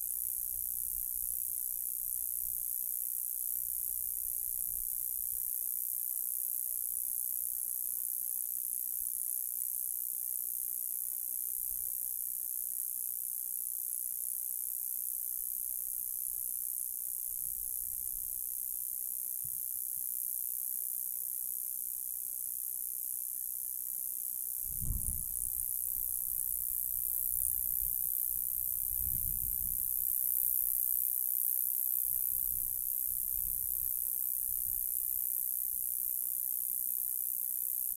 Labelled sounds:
Heath Bushcricket (Gampsocleis glabra)
- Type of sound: calling song